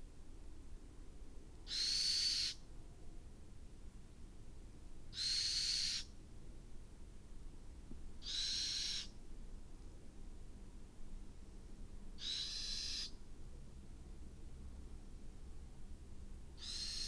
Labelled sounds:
Little Owl (Athene noctua)
- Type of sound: call